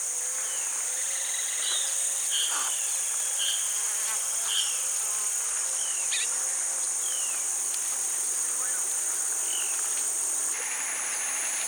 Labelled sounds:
Black-billed Seed Finch (Sporophila atrirostris)
- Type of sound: call